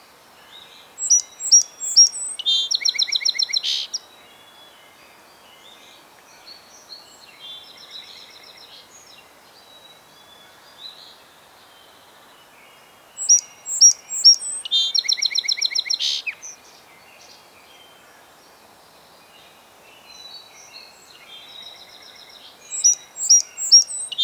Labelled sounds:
Song Sparrow (Melospiza melodia)
- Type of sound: song